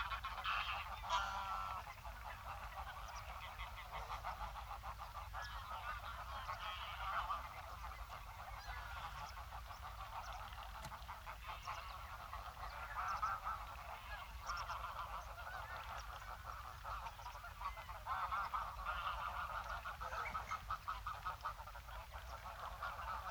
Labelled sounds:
Greylag Goose (Anser anser)